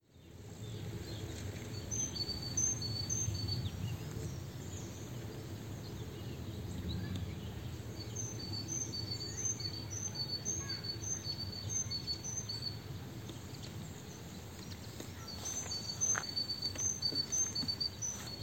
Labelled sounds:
Great Tit (Parus major)
- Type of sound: song
- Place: Soto del Real - Reserva de la biosfera Cuencas altas de los ríos Manzanares, Lozoya y Guadarrama, Spain
- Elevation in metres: 1000
- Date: 2020-02-11 12:39